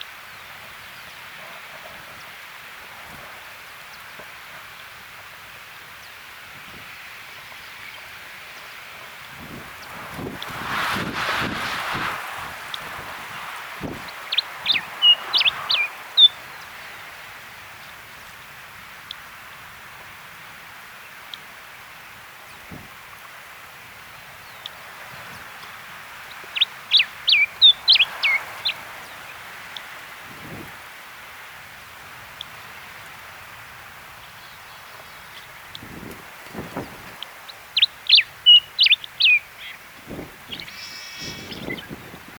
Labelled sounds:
Diuca Finch (Diuca diuca)
- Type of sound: song